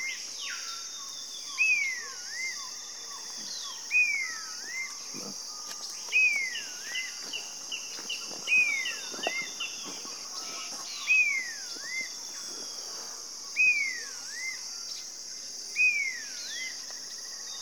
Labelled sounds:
Dusky-tailed Flatbill (Ramphotrigon fuscicauda)
- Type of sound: call